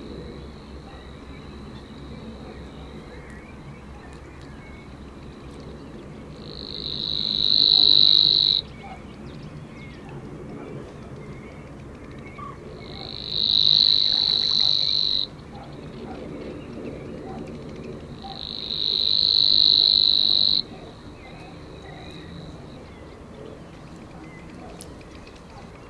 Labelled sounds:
Savi's Warbler (Locustella luscinioides)
- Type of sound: song